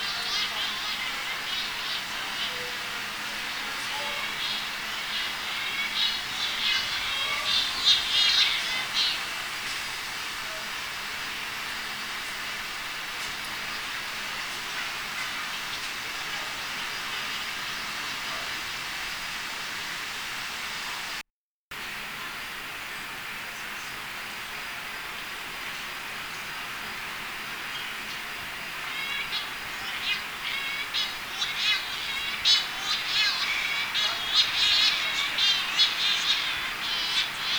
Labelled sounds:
Cory's Shearwater (Calonectris borealis)
- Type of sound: call